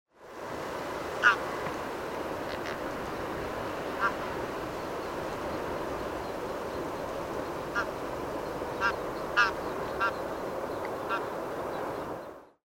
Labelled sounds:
Pink-footed Goose (Anser brachyrhynchus)
- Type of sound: flight call
- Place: De Haan, West-Vlaanderen, Vlaanderen, Belgium
- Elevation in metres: 0
- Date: 2020-11-11 9:30
- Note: Calls of three birds in flight